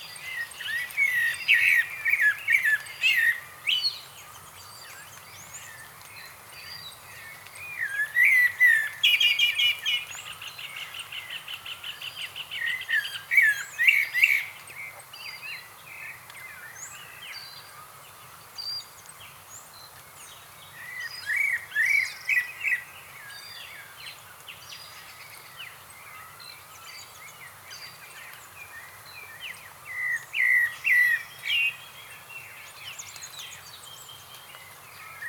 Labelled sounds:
Pale-breasted Thrush (Turdus leucomelas)
- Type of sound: song